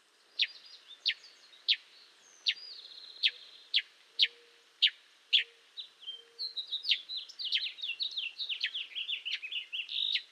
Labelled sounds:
Northern Mockingbird (Mimus polyglottos)
- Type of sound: song